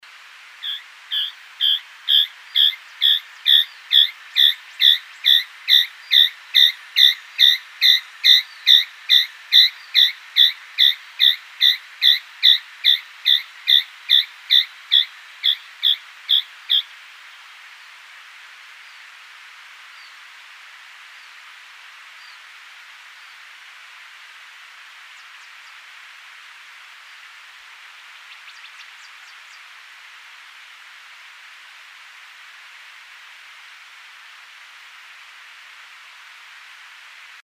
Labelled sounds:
Ancash Tapaculo (Scytalopus affinis)
- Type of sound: song
- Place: Llanganuco Lakes, Huascarán National Park, Peru
- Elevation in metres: 4000
- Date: 2011-01-13